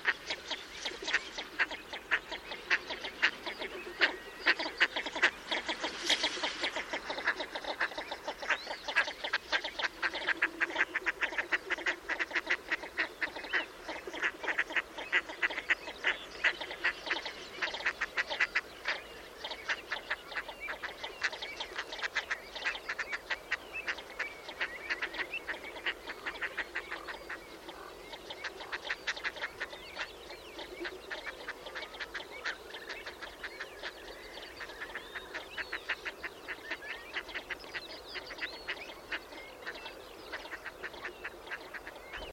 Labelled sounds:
Northern Shoveler (Spatula clypeata)
- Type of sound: song